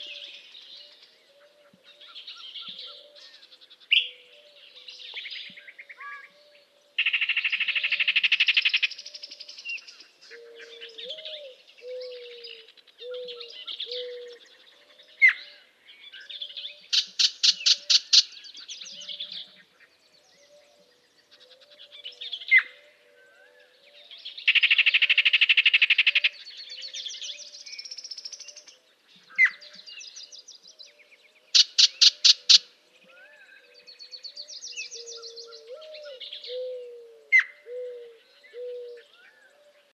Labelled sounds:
Mourning Dove (Zenaida macroura)
- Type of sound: song